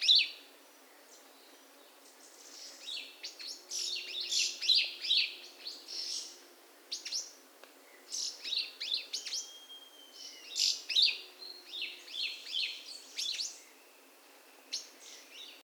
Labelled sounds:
Yellow-green Grosbeak (Caryothraustes canadensis)
- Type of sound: song